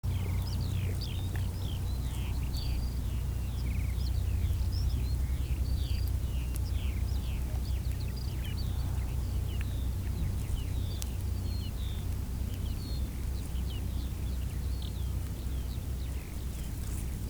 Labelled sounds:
Eurasian Skylark (Alauda arvensis)
- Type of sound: song
- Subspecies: cantarella
- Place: Martuk District, Aktobe, Kazakhstan
- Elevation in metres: 200
- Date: 2014-04-27 15:30